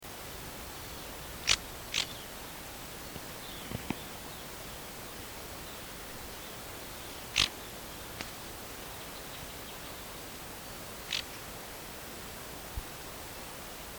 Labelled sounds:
Long-billed Bernieria (Bernieria madagascariensis)
- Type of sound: call
- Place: Zombitse Forest, Madagascar
- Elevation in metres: 800
- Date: 1993-10-17
- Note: Previously published on AVoCet as AV10308. Certainty: 100%. ID determined by: seen. GPS: Google Earth